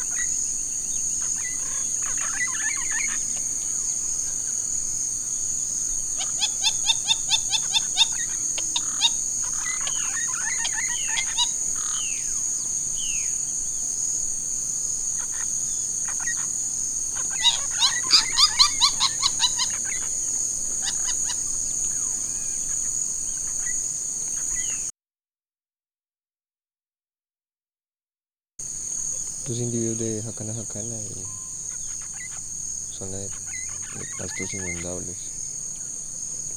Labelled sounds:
Wattled Jacana (Jacana jacana)